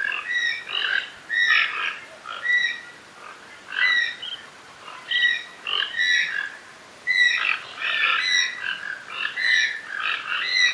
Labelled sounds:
Toco Toucan (Ramphastos toco)
- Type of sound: call